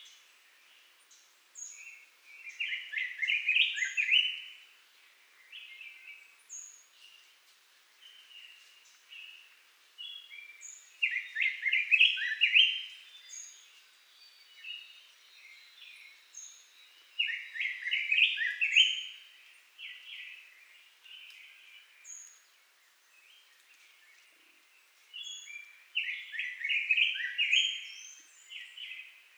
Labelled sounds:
Yellow Grosbeak (Pheucticus chrysopeplus)
- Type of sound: song